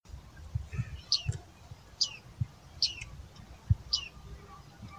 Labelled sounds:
Bearded Reedling (Panurus biarmicus)
- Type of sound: call
- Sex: male
- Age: adult
- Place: Brodski Stupnik, Općina Brodski Stupnik, Brodsko-posavska županija, Croatia
- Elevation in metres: 80
- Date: 2021-10-18 13:00